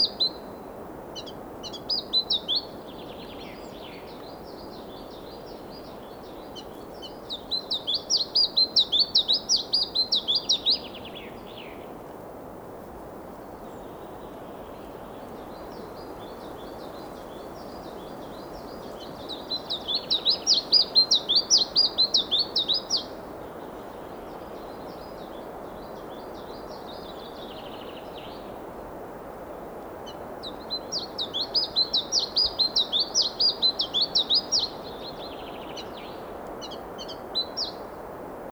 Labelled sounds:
Common Chiffchaff (Phylloscopus collybita)
- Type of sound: song